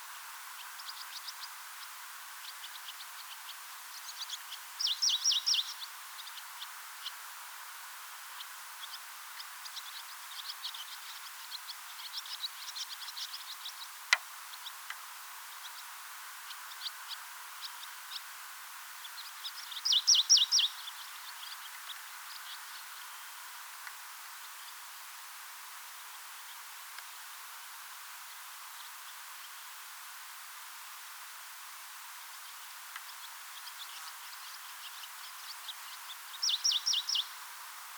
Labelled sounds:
Dusky Warbler (Phylloscopus fuscatus)
- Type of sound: song